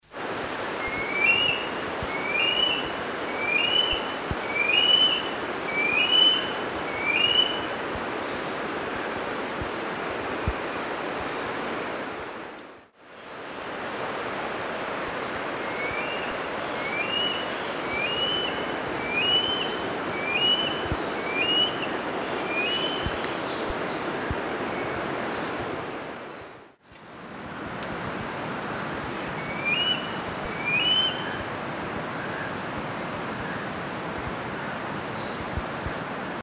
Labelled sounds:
Semiplumbeous Hawk (Leucopternis semiplumbeus)
- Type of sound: song
- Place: Pichincha: Río Guaycuyacu, Ecuador
- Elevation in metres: 700
- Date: 2004-07-06 08:10